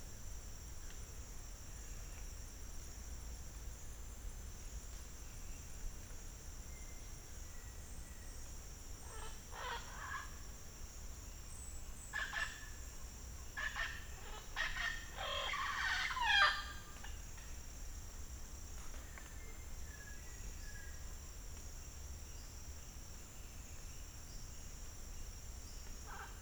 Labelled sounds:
Southern Mealy Amazon (Amazona farinosa)
- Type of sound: song